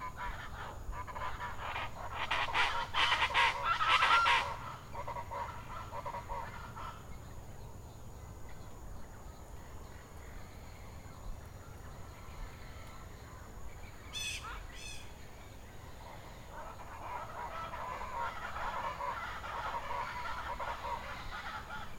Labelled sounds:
Rufous-vented Chachalaca (Ortalis ruficauda)
- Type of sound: song